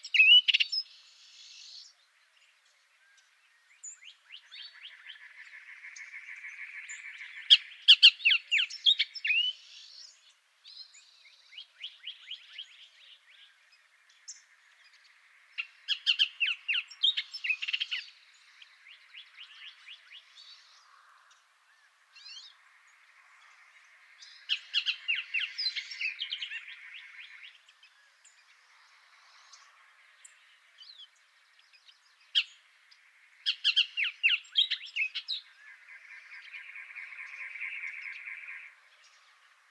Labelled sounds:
Bullock's Oriole (Icterus bullockii)